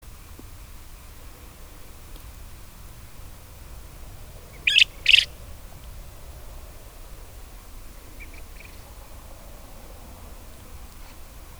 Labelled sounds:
Japanese Quail (Coturnix japonica)
- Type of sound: song
- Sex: male
- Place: Khasanskiy rayon, Primorskiy kray, Russian Federation
- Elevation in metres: 130
- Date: 2015-05-08 21:00